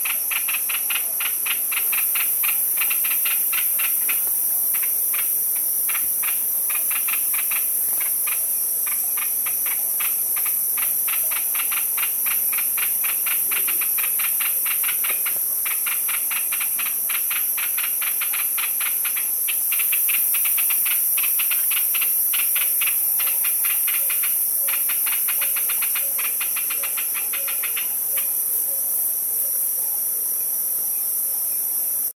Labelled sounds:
Cabanis's Greenbul (Phyllastrephus cabanisi)
- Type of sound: call